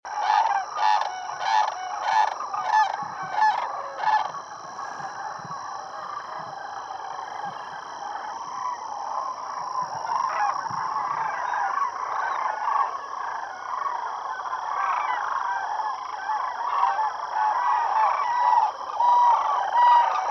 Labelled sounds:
Sandhill Crane (Antigone canadensis)
- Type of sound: call
- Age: adult
- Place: Whitewater Draw WA, near McNeal, Cochise Co, Arizona, United States
- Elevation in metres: 1200
- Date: 2020-10-19 17:53
- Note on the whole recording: wintering flocks mostly on the ground at roost; interval shortened at 2:19, after which mostly in flight; interval shortened at 4:05; probably canadensis based on distributional data